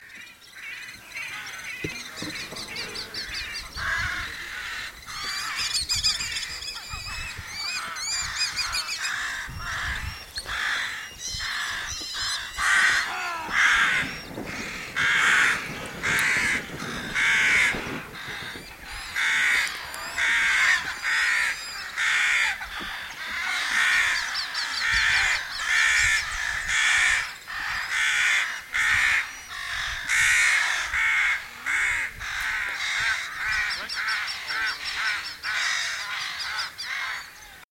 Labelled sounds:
Rook (Corvus frugilegus)
- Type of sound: call
- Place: Hortobagy Nal Park, Hungary
- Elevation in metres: 90
- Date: 2010-05-09 09:00